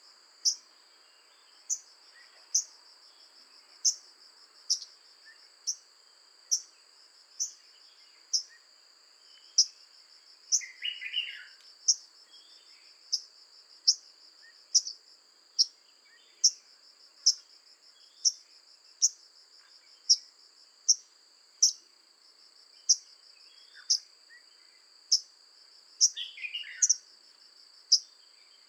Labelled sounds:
Arctic Warbler (Phylloscopus borealis)
- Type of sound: call
- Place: Pak Sha O, Sai Kung District, New Territories, Hong Kong, China
- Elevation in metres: 70
- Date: 2012-09-28 09:00
- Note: Migrant in closed-canopy woodland. Norm, 7dB NR, 12dB HP 1kHz